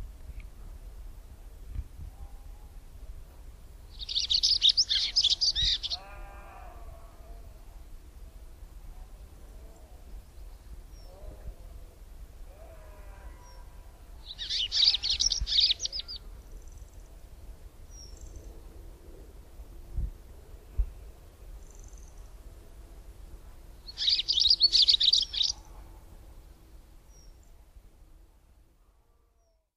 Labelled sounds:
Przevalski's Finch (Urocynchramus pylzowi)
- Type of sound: song